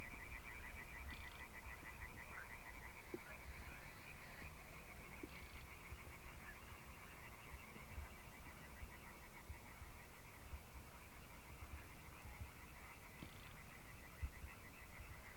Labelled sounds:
Baillon's Crake (Zapornia pusilla)
- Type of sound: song
- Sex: male
- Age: adult
- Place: Arrondissement d'Abbeville (near Ponthoile), Somme, Hauts-de-France, France
- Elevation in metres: 0
- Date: 2022-05-28 00:17
- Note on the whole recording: Two singing males